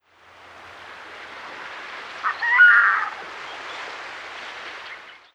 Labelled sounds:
Red-throated Loon (Gavia stellata)
- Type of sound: flight call
- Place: Kalana, Hiiumaa vald, Hiiu maakond, Estonia
- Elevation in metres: 0
- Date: 2021-05-14 07:30